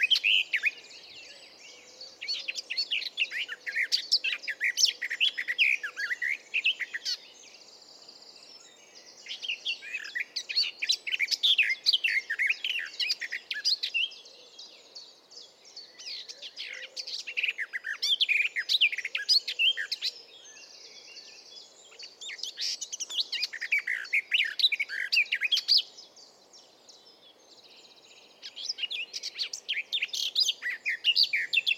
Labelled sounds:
Garden Warbler (Sylvia borin)
- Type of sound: song